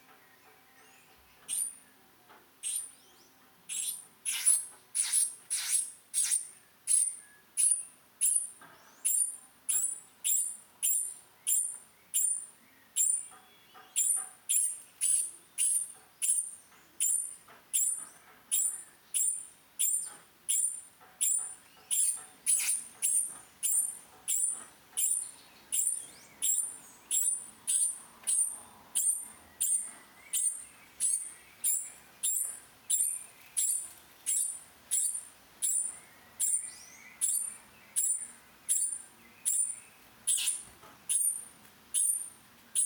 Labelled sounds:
Palm Tanager (Thraupis palmarum)
- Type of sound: begging call
- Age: nestling
- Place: Remire-Montjoly, Remire-Montjoly, Arrondissement de Cayenne, French Guiana
- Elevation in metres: 20
- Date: 2023-09-24 15:00
- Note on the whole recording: Calls of two 14-day-old chicks at the nest, before and during feeding by an adult